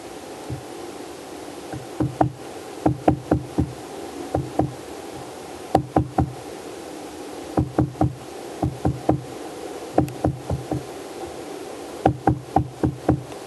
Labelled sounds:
Black Woodpecker (Dryocopus martius)
- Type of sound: drumming
- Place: Augsburg, Bavarian Swabia, Bavaria, Germany
- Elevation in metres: 500
- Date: 2015-11-27 12:00